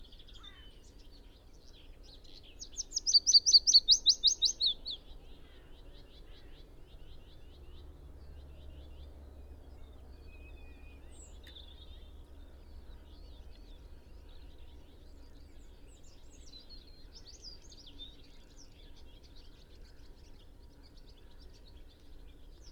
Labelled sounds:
Willow Warbler (Phylloscopus trochilus)
- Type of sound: song
- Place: Ryedale District (near Helperthorpe), North Yorkshire, England, United Kingdom
- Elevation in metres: 90
- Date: 2016-05-07 06:59